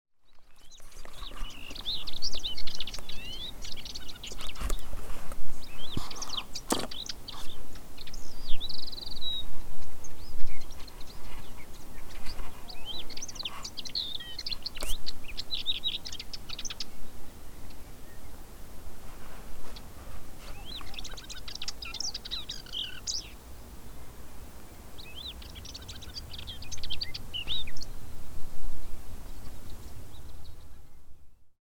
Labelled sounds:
Eastern Subalpine Warbler (Curruca cantillans)
- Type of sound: song
- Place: Saint-Laurent-le-Minier, Gard, Occitanie, France
- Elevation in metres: 600
- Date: 2017-05-20 20:00